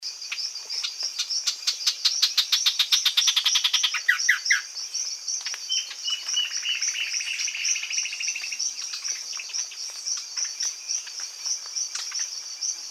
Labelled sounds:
Chattering Gnatwren (Ramphocaenus sticturus)
- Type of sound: call, song
- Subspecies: obscurus
- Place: Portillo, S of Iberia, Madre de Dios, Peru
- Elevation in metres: 300
- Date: 2011-11-19 06:35
- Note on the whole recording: Response to playback (from same bird as XC91662). Guadua and second growth along field edge. When seen, perched about 4m up. This individual was collected